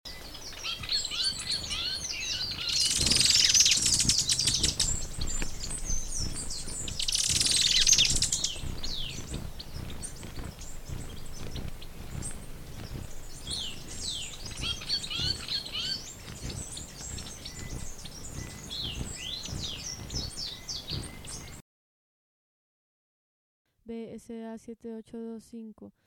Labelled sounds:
Blue-backed Conebill (Conirostrum sitticolor)
- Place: La Cristalina, Colombia
- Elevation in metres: 3100
- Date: 2002-02-23